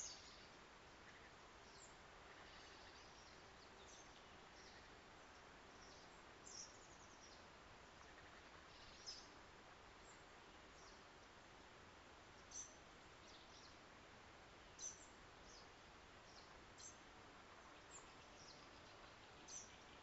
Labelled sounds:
Greenish Warbler (Phylloscopus trochiloides)
- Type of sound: call